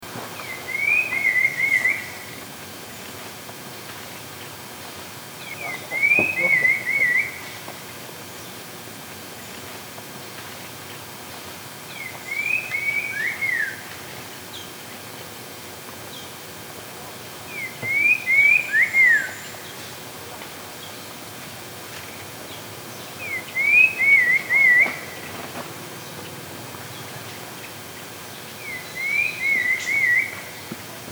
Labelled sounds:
Red-faced Liocichla (Liocichla phoenicea)
- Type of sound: song
- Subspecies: bakeri
- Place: Mount Victoria, Myanmar
- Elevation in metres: 2000
- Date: 2011-01-18